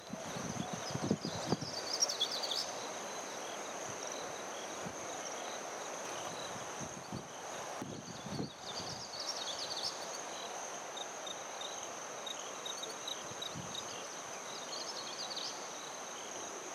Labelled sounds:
Cape Grassbird (Sphenoeacus afer)
- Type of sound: song
- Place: Mutare, Manicaland Province, Zimbabwe
- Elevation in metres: 1600
- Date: 2019-12-10 16:30